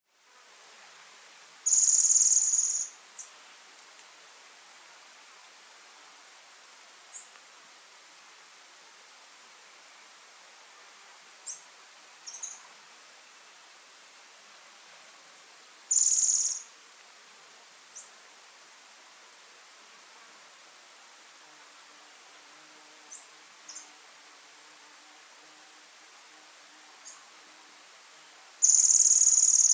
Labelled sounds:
White-sided Flowerpiercer (Diglossa albilatera)
- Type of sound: song
- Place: Parque Natural Los Nevados, Colombia
- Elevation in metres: 3000
- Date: 2017-02-11 08:22
- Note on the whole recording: Habitat: primary forest, pasture